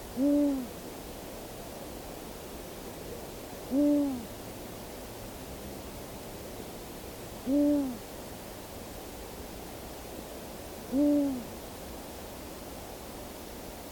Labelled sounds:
Long-eared Owl (Asio otus)
- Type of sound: song